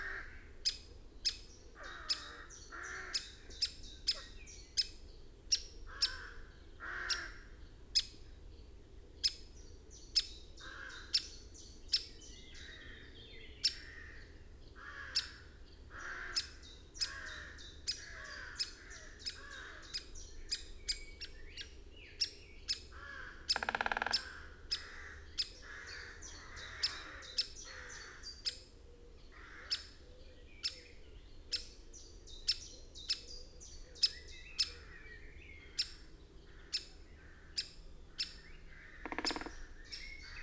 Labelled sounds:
Great Spotted Woodpecker (Dendrocopos major)
- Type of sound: call, drumming
- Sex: male
- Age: juvenile
- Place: Ryedale District (near West Heslerton), North Yorkshire, England, United Kingdom
- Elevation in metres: 170
- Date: 2014-06-13 06:26
- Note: Great spotted woodpecker... soundscape near nest ... not filtered ... parabolic